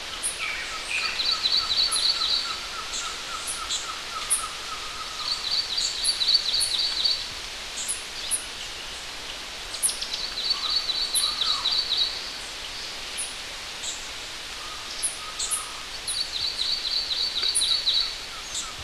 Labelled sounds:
Rufous-crowned Greenlet (Hylophilus poicilotis)
- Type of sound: song
- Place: Intervales National Park, Sao Paulo, Brazil
- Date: 2004-08-06 08:15
- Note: ID certainty 100%. (Archiv. tape 331 side B track 39 seq. B)